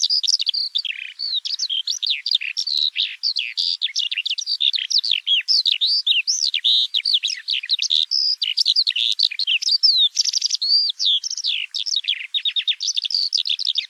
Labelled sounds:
Eurasian Skylark (Alauda arvensis)
- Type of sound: song